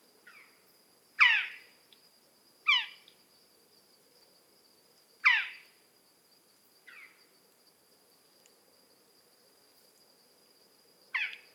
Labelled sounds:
Australian Owlet-nightjar (Aegotheles cristatus)
- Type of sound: call